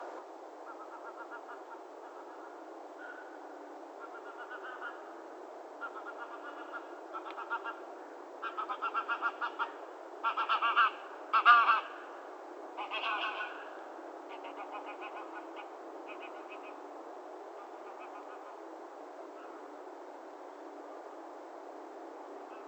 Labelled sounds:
Greylag Goose (Anser anser)
- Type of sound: flight call
- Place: Siebentischwald, Augsburg, Bavarian Swabia, Bavaria(katta 1), Germany
- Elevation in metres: 500
- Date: 2016-02-10 10:00